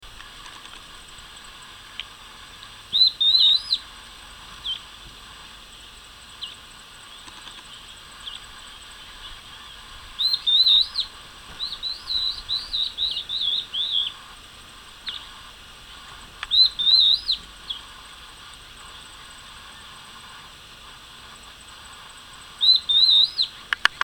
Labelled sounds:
Stripe-backed Antbird (Myrmorchilus strigilatus)
- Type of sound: song
- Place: Assentamentos no pé da Serra Grande-Pão de Açúcar-alagoas-Brasil, Brazil
- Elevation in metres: 320
- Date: 2012-11-05 07:30